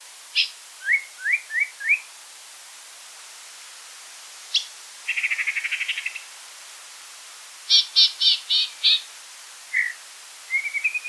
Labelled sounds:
Yellow-breasted Chat (Icteria virens)
- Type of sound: song
- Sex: male
- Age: adult
- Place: Lone Pine, Inyo County, California, United States
- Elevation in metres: 1100
- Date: 2021-05-08 12:00
- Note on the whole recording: Audio-technica ATR 6550 Tascam DR-05 Audacity